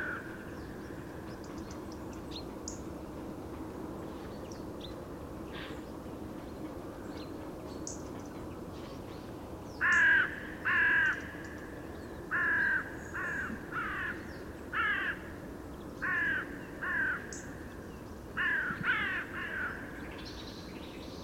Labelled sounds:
Carrion Crow (Corvus corone)
- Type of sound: flight call